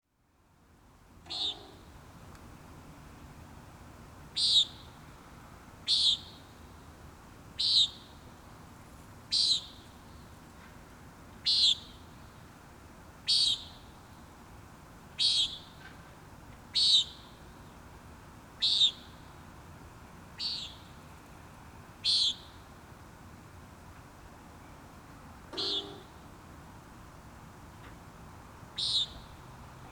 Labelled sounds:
Common Nighthawk (Chordeiles minor)
- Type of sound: call, flight call
- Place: Toronto, Toronto Division, Ontario, Canada
- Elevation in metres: 120
- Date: 2020-06-07 22:00